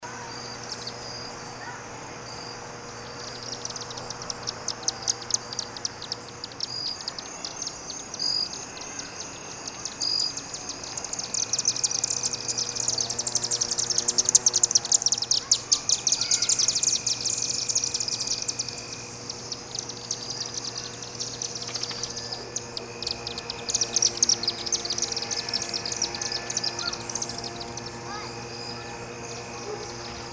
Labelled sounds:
Chimney Swift (Chaetura pelagica)
- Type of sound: call
- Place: Knoxville, Tennessee, United States
- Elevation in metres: 150
- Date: 2011-09-25
- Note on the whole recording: A group of about twenty birds circling and gathering before roosting in a neighbors chimney. By the end of this cut the birds were circling about 15 feet off the ground around me